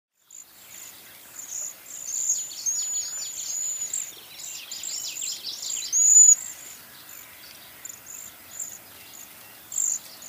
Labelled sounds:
Cedar Waxwing (Bombycilla cedrorum)
- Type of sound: call, flight call
- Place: Otay Lakes, San Diego Co., California, United States
- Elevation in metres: 140
- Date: 2015-05-03 06:41
- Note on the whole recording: dozen in eucalytus tree, flight at end